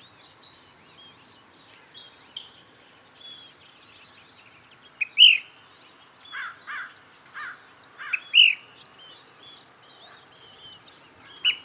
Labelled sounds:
Ash-throated Flycatcher (Myiarchus cinerascens)
- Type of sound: call